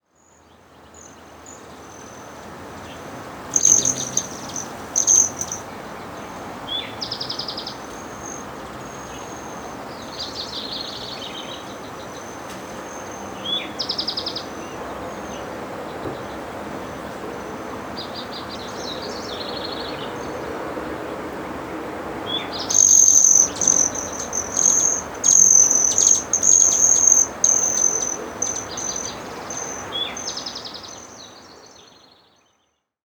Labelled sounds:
Broad-tailed Hummingbird (Selasphorus platycercus)
- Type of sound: wing whirl
- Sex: male
- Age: adult
- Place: Lyons, Boulder County, Colorado, United States
- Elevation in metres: 1700
- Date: 2023-07-12 8:08
- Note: Adult male came into hummingbird feeder right by my recorder